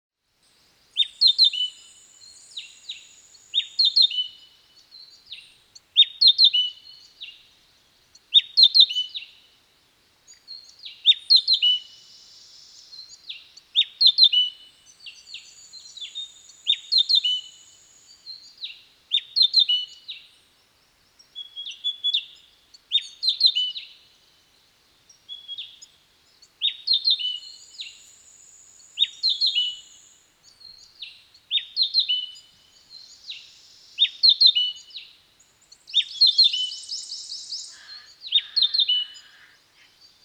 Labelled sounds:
Rufous-naped Tit (Periparus rufonuchalis)
- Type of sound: song
- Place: Lidder Valley, Aru to Lidderwat, Jammu and Kashmir, India
- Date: 2019-06-21 6:38